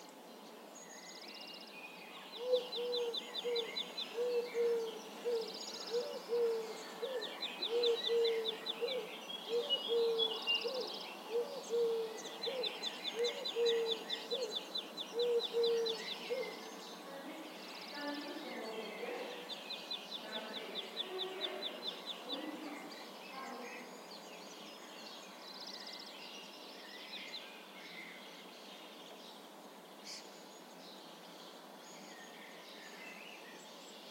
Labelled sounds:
Eurasian Collared Dove (Streptopelia decaocto)